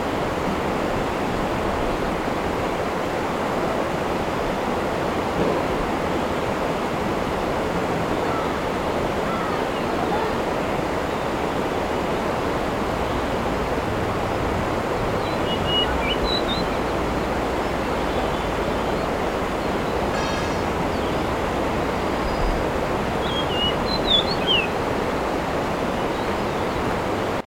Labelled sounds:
Blue Whistling Thrush (Myophonus caeruleus)